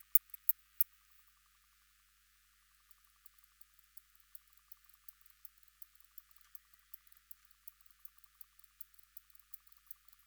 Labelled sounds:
Hvar Saw Bush-cricket (Barbitistes kaltenbachi)
- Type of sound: calling song